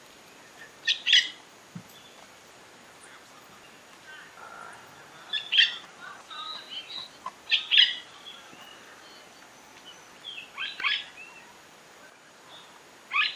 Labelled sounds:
Scaly-headed Parrot (Pionus maximiliani)
- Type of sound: song
- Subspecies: siy
- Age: adult
- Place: Santa Rita do Novo Destino, Goiás, Chácara Jayrson, Brazil
- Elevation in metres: 500
- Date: 2022-04-30 7:55